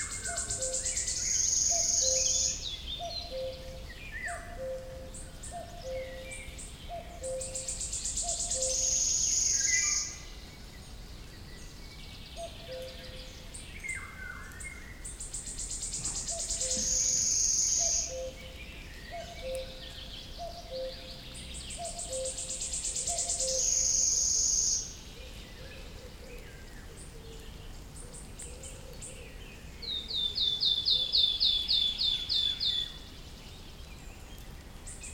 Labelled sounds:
Wood Warbler (Phylloscopus sibilatrix)
- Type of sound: song